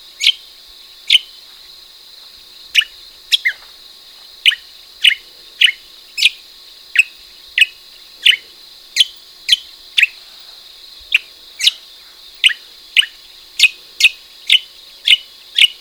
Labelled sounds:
Indonesian Honeyeater (Lichmera limbata)